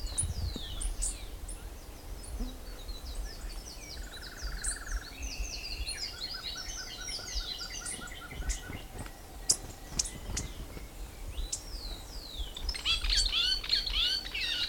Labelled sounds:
Scarlet-bellied Mountain Tanager (Anisognathus igniventris)